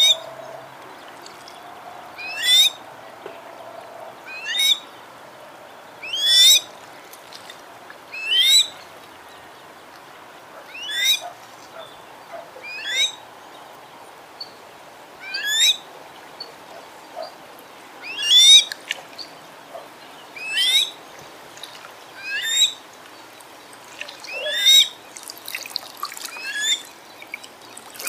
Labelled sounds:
Eurasian Coot (Fulica atra)
- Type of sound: begging call